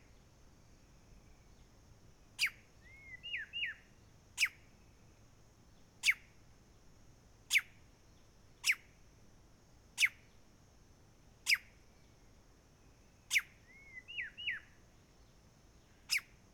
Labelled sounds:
White-lined Antbird (Myrmoborus lophotes)
- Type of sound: ? song